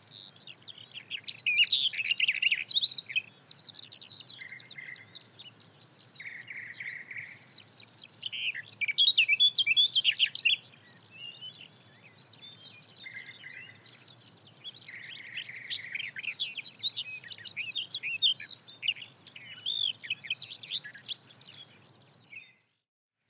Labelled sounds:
Barred Warbler (Curruca nisoria)
- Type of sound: song